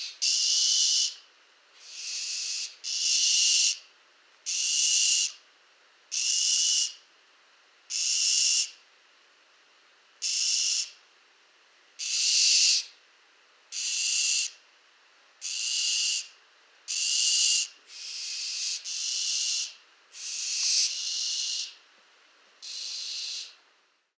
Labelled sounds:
Western Barn Owl (Tyto alba)
- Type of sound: call